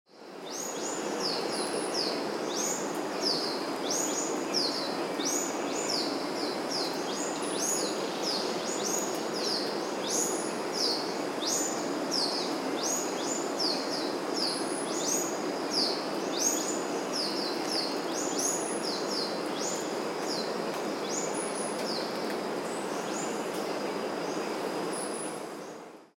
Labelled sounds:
Yellow-throated Bush Tanager (Chlorospingus flavigularis)
- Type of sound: song
- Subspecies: flavigularis
- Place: Copalinga Lodge, Zamora, Zamora Chinchipe, Ecuador
- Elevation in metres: 950
- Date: 2014-04-26 07:00